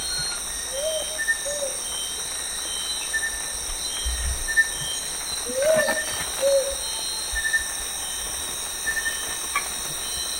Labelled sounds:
Mindanao Hawk-Owl (Ninox spilocephala)
- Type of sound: song
- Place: PICOP, Bislig, Mindanao, Philippines
- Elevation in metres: 160
- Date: 2015-01-25 05:00